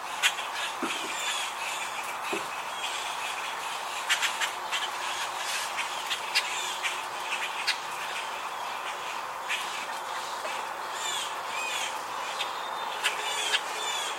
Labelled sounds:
Common Grackle (Quiscalus quiscula)
- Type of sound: flight call